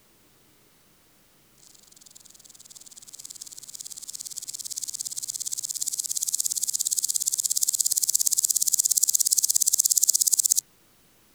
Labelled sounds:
Woodland Grasshopper (Omocestus rufipes)
- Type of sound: calling song
- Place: Eijs, Railway verge Eijs, Netherlands
- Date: 1992-08-22